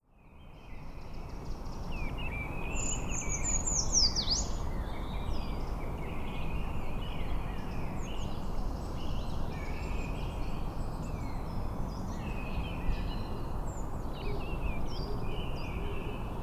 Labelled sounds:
Eurasian Treecreeper (Certhia familiaris)
- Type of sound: call, song
- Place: Bludesch (near Schlins), Feldkirch District, Vorarlberg, Austria
- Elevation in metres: 600
- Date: 2024-03-10 10:00